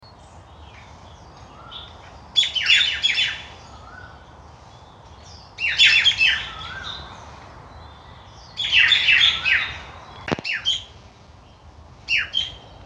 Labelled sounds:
Masked Laughingthrush (Pterorhinus perspicillatus)
- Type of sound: call
- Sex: male
- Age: adult
- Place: Hongshulin Seashore Ecological Park, Shenzhen Shi, Guangdong Sheng, China
- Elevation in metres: 1
- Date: 2018-03-03 09:08